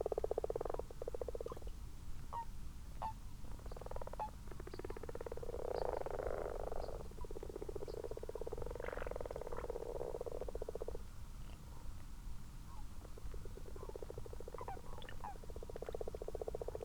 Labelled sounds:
Common Frog (Rana temporaria)
- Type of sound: advertisement call